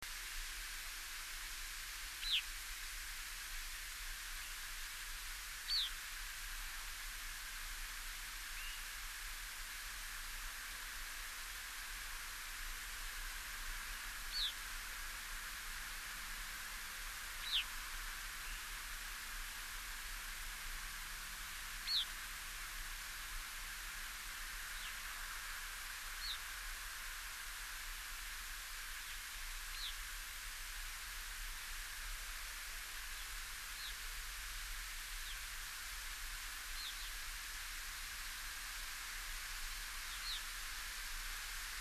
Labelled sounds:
Grey-cheeked Thrush (Catharus minimus)
- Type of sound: flight call
- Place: Elkins Park, PA, United States
- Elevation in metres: 60
- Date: 2011-10-04 04:56
- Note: nocturnal